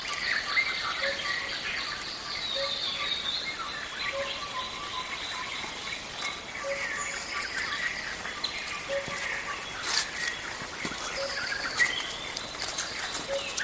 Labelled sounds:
Yellow-billed Barbet (Trachyphonus purpuratus)
- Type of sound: song
- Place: Kakamega Forest, Kenya
- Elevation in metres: 1600
- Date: 2010-09-06 10:44
- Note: bird not seen, id from guide BO